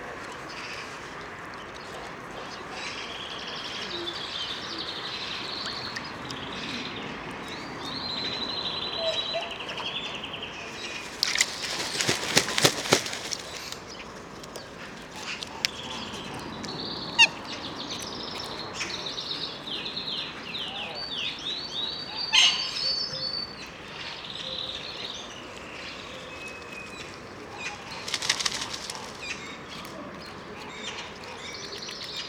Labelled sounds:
Black Swan (Cygnus atratus)